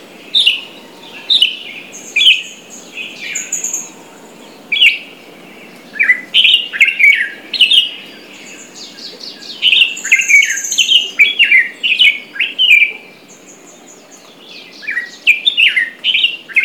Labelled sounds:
Red-whiskered Bulbul (Pycnonotus jocosus)
- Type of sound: song